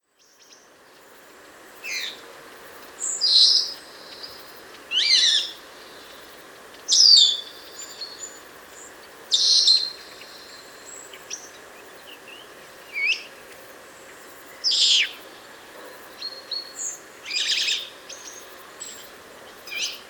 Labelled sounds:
Senegal Parrot (Poicephalus senegalus)
- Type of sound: call
- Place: Avesa, Verona, Veneto, Italy
- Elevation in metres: 100
- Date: 2012-09-01 06:00